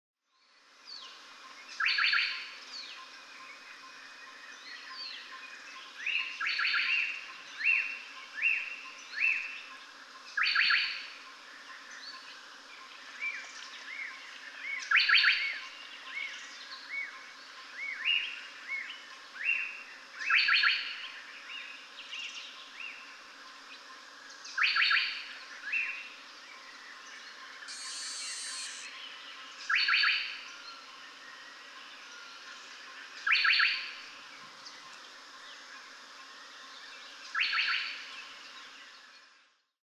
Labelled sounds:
Common Square-tailed Drongo (Dicrurus ludwigii)
- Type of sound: call
- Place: Kasanka National Park, Northern Province, Zambia
- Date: 2016-09-22 07:30